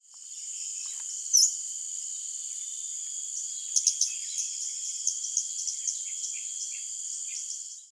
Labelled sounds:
Scarlet-backed Flowerpecker (Dicaeum cruentatum)
- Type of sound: call
- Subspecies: cruentatum
- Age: adult
- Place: Singapore
- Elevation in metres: 60
- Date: 2021-10-31 09:00